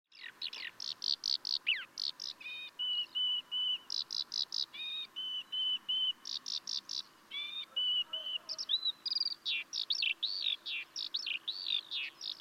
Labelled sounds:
Oriental Skylark (Alauda gulgula)
- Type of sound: song
- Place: Qumalay area, Qinghai, China
- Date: 2019-07-15 16:00